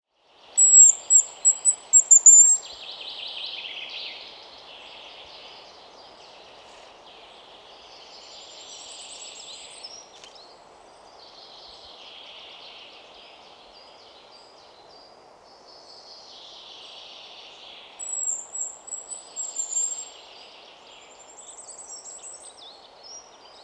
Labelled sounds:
Hazel Grouse (Tetrastes bonasia)
- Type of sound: song
- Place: Synevyr, Mizhhirs'kyi district, Zakarpattia Oblast, Ukraine
- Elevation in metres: 1000
- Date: 2023-05-09 10:45